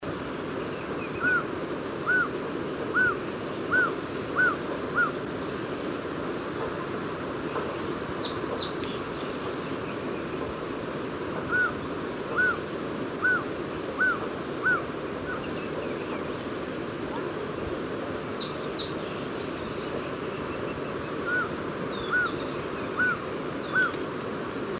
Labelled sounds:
Masked Trogon (Trogon personatus)
- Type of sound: song
- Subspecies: personatus
- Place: Zamora-Chinchipe: Chinapinza at 1700 m, Ecuador
- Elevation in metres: 1700
- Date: 1990-09-14